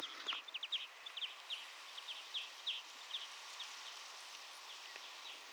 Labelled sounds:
European Greenfinch (Chloris chloris)
- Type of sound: aberrant, call, flight call
- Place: Sääre, Saaremaa Parish, Saare maakond, Estonia
- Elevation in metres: 0
- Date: 2020-07-10 06:00